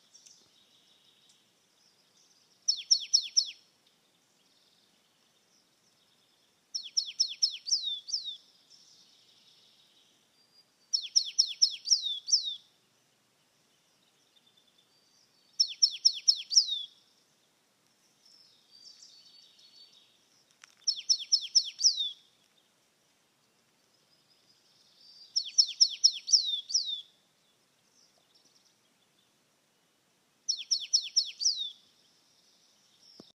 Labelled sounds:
Yellow-eyed Junco (Junco phaeonotus)
- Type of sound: song